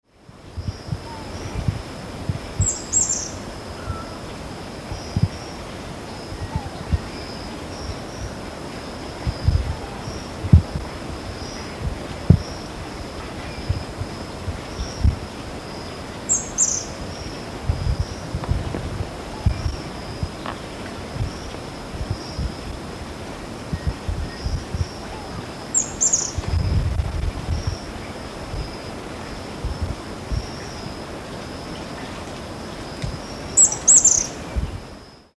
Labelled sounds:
Black-capped Tyrannulet (Phyllomyias nigrocapillus)
- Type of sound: song
- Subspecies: nigrocapillus
- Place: Carchi: Chilma, Ecuador
- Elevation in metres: 2300
- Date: 2002-02-06 12:20